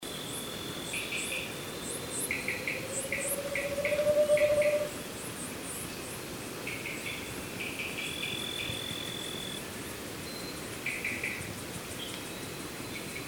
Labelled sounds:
Scaled Antpitta (Grallaria guatimalensis)
- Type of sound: song
- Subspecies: regulus
- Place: Pichincha: turnoff to Mindo, Ecuador
- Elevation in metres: 1700
- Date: 1990-12-02 05:45